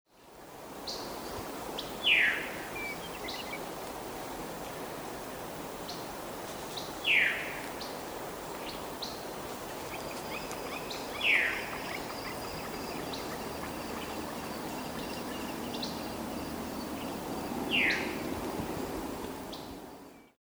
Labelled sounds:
Veery (Catharus fuscescens)
- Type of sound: call
- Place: Soda Creek, Cariboo, British Columbia, Canada
- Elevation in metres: 460
- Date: 2016-07-16 18:00